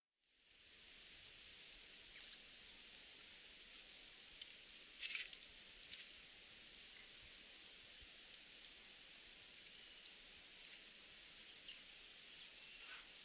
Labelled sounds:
Rusty-bellied Brushfinch (Atlapetes nationi)
- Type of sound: call
- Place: Santa Eulalia Valley, Lima, Peru
- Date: 2008-08-10 07:00
- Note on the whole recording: ID certainty 100%. (Archiv. tape 539 side A track 134 seq. A)